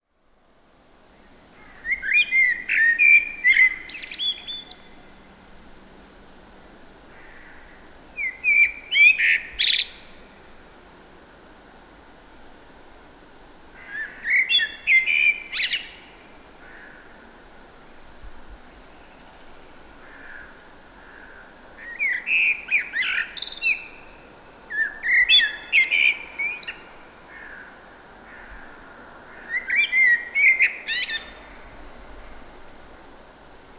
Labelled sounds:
Common Blackbird (Turdus merula)
- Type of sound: song
- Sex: male
- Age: adult
- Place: Ejstrupholm, Ikast-Brande Municipality, Central Denmark Region, Denmark
- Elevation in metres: 80
- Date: 2024-03-08 18:36
- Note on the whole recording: Wind and traffic noise reduced through EQ